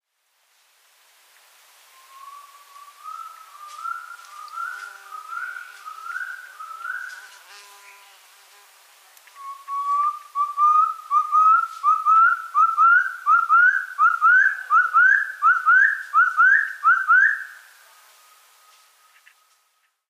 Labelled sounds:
Hill Partridge (Arborophila torqueola)
- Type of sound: song
- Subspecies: torqueola
- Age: adult
- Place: Mount Victoria, Myanmar
- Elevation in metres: 2800
- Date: 2012-12-10 10:00